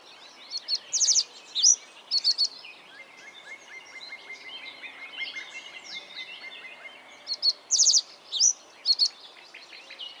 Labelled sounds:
Common Reed Bunting (Emberiza schoeniclus)
- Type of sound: song
- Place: Chablais de Cudrefin, VD, Switzerland
- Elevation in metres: 420
- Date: 2018-04-24 09:30